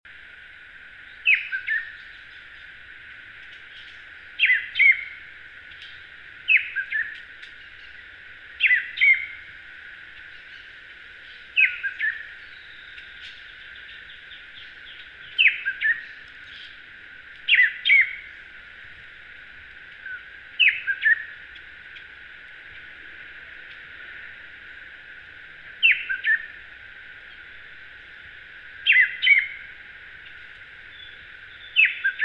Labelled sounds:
Rosy Thrush-tanager (Rhodinocichla rosea)
- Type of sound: song
- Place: Metropolitan Natural Park, Panama City, Panama
- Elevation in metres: 100
- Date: 2014-02-14 11:00